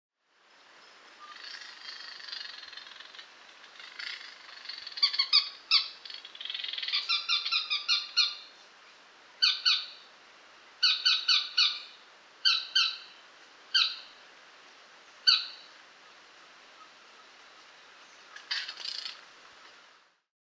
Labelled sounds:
Saffron-crested Tyrant-Manakin (Neopelma chrysocephalum)
- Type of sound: call
- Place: Zanderij, Airport area, Suriname
- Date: 2009-03-14